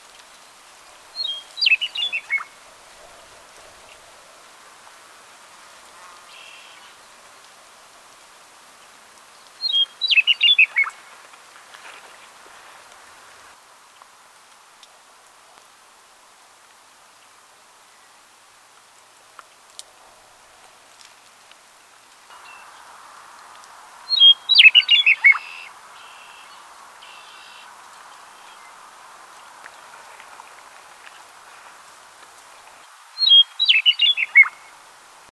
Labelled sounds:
Western Meadowlark (Sturnella neglecta)
- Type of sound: song